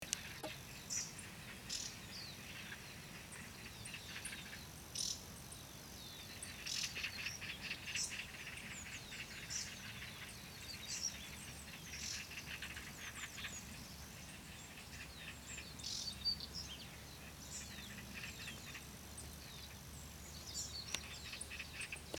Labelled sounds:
Taiga Flycatcher (Ficedula albicilla)
- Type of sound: call
- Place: Jinshitan, Dalian, China
- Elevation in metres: 50
- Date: 2015-10-14 14:00